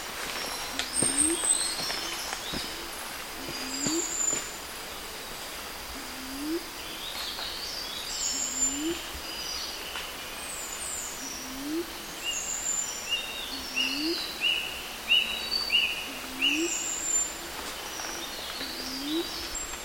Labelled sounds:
Red-eared Fruit Dove (Ptilinopus fischeri)
- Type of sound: song
- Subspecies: fischeri
- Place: Gunung Ambang, Sulawesi, Indonesia
- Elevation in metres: 1300
- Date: 2013-09-24 09:00